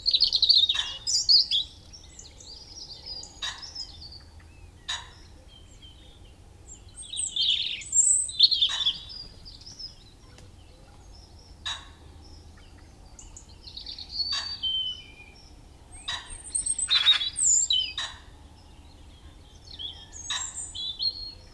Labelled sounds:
European Robin (Erithacus rubecula)
- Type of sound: song